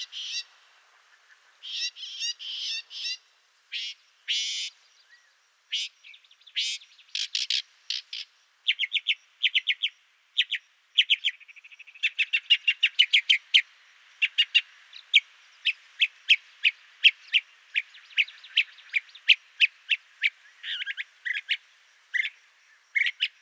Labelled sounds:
Northern Mockingbird (Mimus polyglottos)
- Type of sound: song